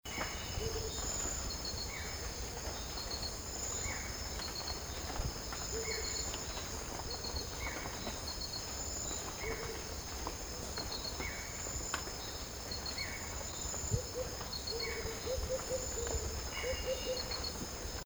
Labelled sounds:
Rufous Motmot (Baryphthengus martii)
- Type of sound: song
- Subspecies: semirufus
- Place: 17km NW Pedro Vicente Maldonado, Pichincha, Ecuador
- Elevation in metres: 300
- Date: 1997-07-12 05:55
- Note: Natural dawn song from 2-3 pairs. Unseen. Presumed males with 3-note song, presumed females with 2. Heavy drip